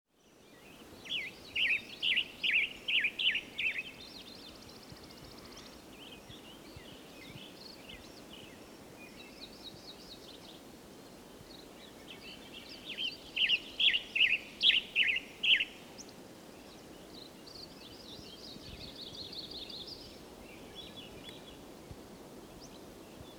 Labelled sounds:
Western Tanager (Piranga ludoviciana)
- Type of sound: song
- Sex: male
- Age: adult
- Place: Squamish-Lillooet A (near Gold Bridge), Squamish-Lillooet, British Columbia, Canada
- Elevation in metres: 1000
- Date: 1991-06-24 07:00
- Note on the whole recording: Not modified, Bird in the canopy